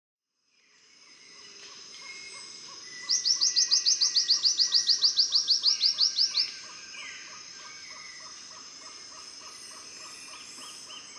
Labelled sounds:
White-browed Gnatcatcher (Polioptila bilineata)
- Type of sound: song
- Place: Plantation trail, Panama
- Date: 2015-02-21 5:30